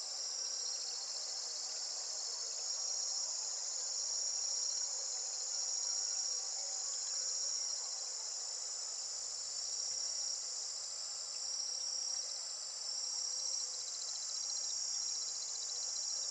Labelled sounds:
American Woodcock (Scolopax minor)
- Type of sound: song